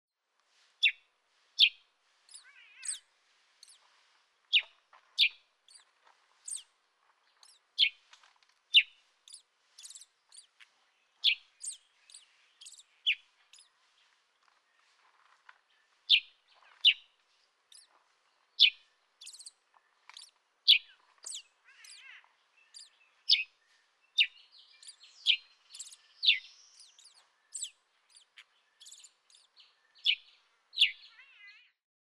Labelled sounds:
Northern Grey-headed Sparrow (Passer griseus)
- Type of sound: song
- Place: Kuloro, Kombo East, West Coast Region, Gambia
- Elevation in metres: 10
- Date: 2018-06-17 13:00
- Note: Including the higher-pitched notes